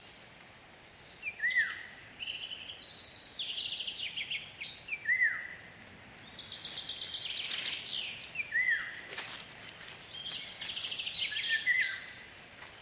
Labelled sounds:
Eurasian Golden Oriole (Oriolus oriolus)
- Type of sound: song
- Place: Quinçay, Vienne, Nouvelle-Aquitaine, France
- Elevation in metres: 130
- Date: 2018-06-18 10:00
- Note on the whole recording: Mixed forest / Hardwood plot with some Scots pines